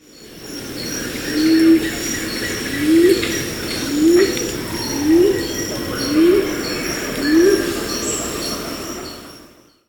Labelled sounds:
Superb Fruit Dove (Ptilinopus superbus)
- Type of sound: call
- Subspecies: superbus
- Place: Daintree National Park (near Kimberley), Queensland, Australia
- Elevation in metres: 160
- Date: 2013-11-02 08:00